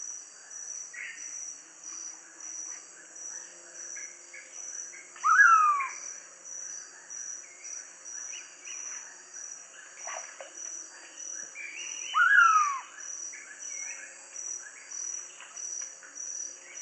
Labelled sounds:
Blue-headed Pitta (Hydrornis baudii)
- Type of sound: song